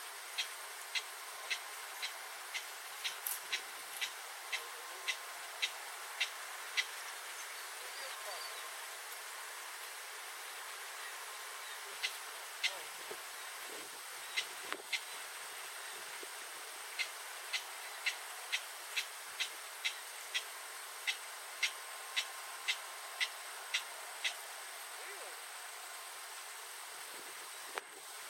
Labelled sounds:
Ridgway's Rail (Rallus obsoletus)
- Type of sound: call
- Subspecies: yumanensis
- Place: Colorado River, Palo Verde Ecological Reserve, Blythe, Riverside County, California, United States
- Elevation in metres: 80
- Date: 2015-04-20 16:30
- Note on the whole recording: Calling bird from marsh along river